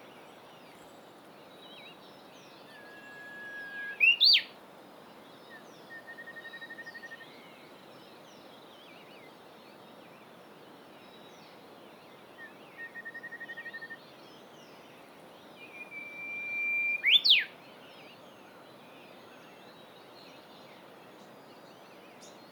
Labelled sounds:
Brown-flanked Bush Warbler (Horornis fortipes)
- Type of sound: song